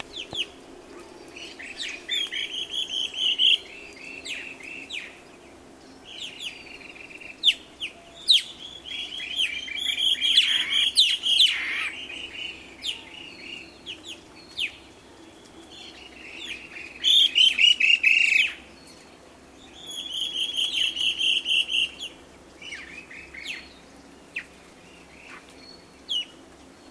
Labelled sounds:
Rufous-necked Laughingthrush (Pterorhinus ruficollis)
- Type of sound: song
- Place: Kaziranga National Park, Assam (tea plantation), India
- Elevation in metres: 100
- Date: 2010-12-16 6:00
- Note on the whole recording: Moving in a highly vocal flock